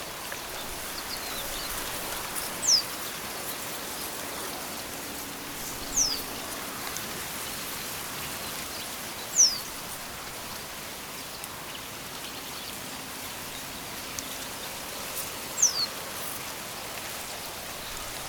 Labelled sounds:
Common Reed Bunting (Emberiza schoeniclus)
- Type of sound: call
- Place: PN L'Albufera de Valencia, Tancat de la Ratlla, Spain
- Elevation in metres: 0
- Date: 2021-02-05 12:03